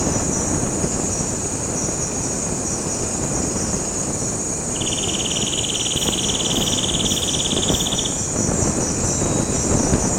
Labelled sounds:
Chestnut-belted Gnateater (Conopophaga aurita)
- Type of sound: song
- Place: ExploNapo, Peru
- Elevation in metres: 110
- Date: 2014-10-08 16:30